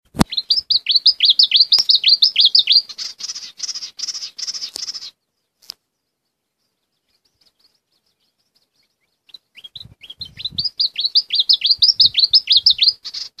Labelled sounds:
Victorin's Warbler (Cryptillas victorini)
- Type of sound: song
- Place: Kareedouw, Western District, Eastern Cape, South Africa
- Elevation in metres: 400
- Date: 2014-02-26 12:00